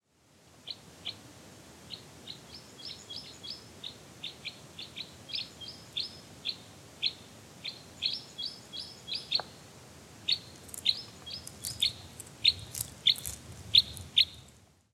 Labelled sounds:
Red Crossbill (Loxia curvirostra)
- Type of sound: flight call
- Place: Överrödå, Umeå, Västerbottens län, Sweden
- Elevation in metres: 280
- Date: 2024-02-20 14:00
- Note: SNR 37dB (ISO/ITU). Call type N4/C